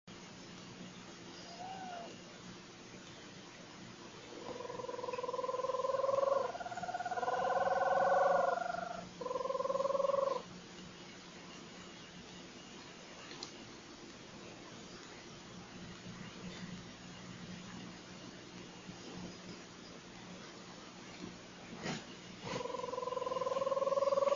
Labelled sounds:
West Peruvian Screech Owl (Megascops roboratus)
- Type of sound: duet, duets
- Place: Peru Quebrada Shambo, Zona Reservada Laquipampa, Ferrenafe, Lambayeque, Peru
- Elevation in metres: 1400